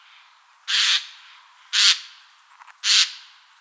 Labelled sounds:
Eurasian Jay (Garrulus glandarius)
- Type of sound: call
- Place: Erp - Goorsche bossen, Netherlands
- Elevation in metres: 20
- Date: 2014-03-04 16:43